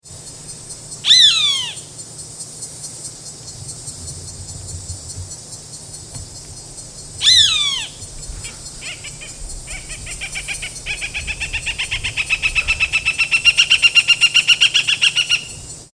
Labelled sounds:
Roadside Hawk (Rupornis magnirostris)
- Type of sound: call
- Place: Estacion biologica de Chamela, Jalisco, Mexico
- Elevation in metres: 90
- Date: 2010-07-12 15:00
- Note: bird calling in a wooded area along the road leading to the station. 2 single calls followed by longer staccato call.Filmed event